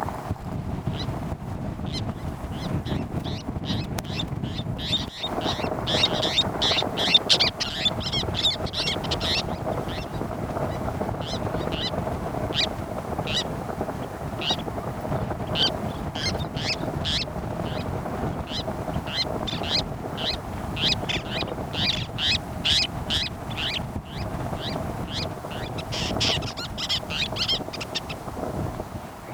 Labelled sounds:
Least Tern (Sternula antillarum)
- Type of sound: flight call
- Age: adult
- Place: Bragança, Para, Brazil
- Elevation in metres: 10
- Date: 2023-07-02 06:30